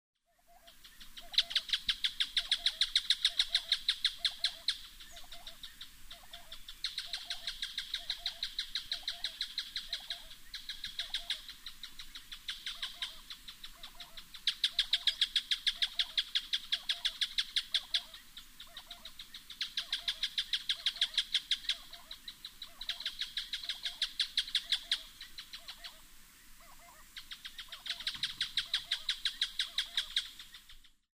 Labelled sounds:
Grey-headed Kingfisher (Halcyon leucocephala)
- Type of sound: call
- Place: Mole National Park, Ghana
- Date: 2022-03-18 10:00